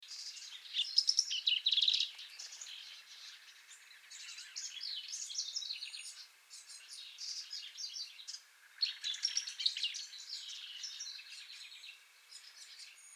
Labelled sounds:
Green-tailed Towhee (Pipilo chlorurus)
- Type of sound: song
- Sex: male
- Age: adult
- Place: Leslie Canyon National Wildlife Refuge, Cochise County, Arizona, United States
- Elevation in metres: 1400
- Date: 2022-10-21 08:29
- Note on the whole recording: song of winterer or migrant; 1-2 m up in dense shrubbery; interval shortened at 0:52